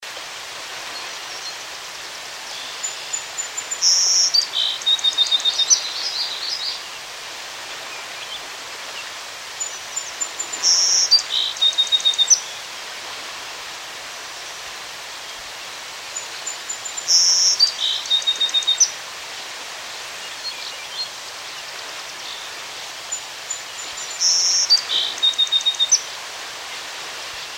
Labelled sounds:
Song Sparrow (Melospiza melodia)
- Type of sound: song
- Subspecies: melodia
- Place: Ten Mile River Scout Reservation, Narrowsburg, Tusten, New York, United States
- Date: 2014-05-19 05:25